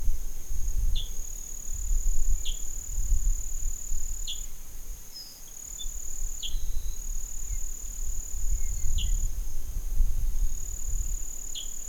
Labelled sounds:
Chalk-browed Mockingbird (Mimus saturninus)
- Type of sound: call
- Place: Parque Nacional Serra da Canastra, São Roque de Minas, MG, Brazil
- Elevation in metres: 1100
- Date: 2016-12-22 18:00
- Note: Recorder: Songmeter SM2+ / Microphone: SMX-II / Amplified by factor 6.0 with Raven Pro 1.6 software. Data used in the recorder's undergraduate thesis. Universidade Federal do Rio Grande do Norte, Brazil Part of the sound collection of the Laboratory of Bioacoustics (LaB), UFRN, Brazil